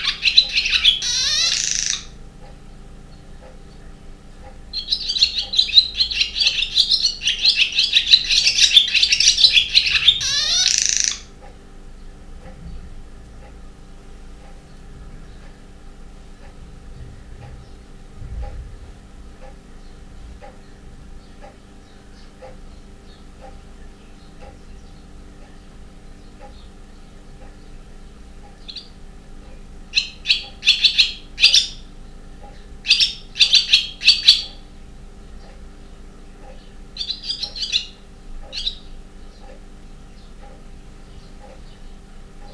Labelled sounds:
Barn Swallow (Hirundo rustica)